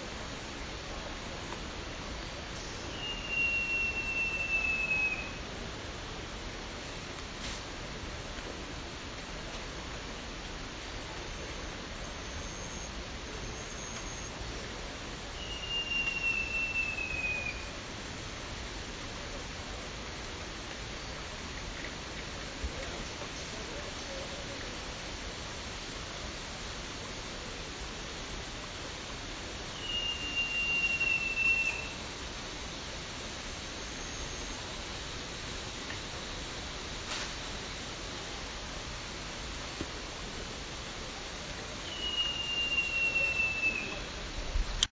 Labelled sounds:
Great Jacamar (Jacamerops aureus)
- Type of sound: song